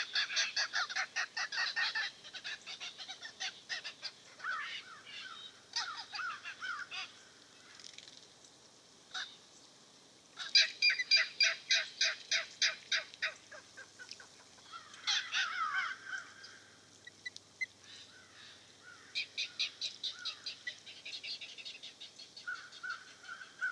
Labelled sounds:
Clapper Rail (Rallus crepitans)